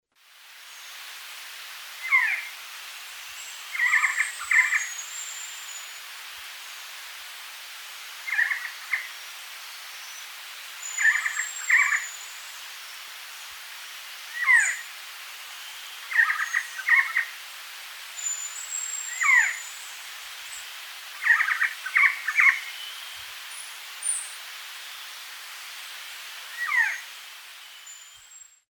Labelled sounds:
Crested Quetzal (Pharomachrus antisianus)
- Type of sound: call
- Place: Napo: upper Cordillera de los Huacamayos, Ecuador
- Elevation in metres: 2150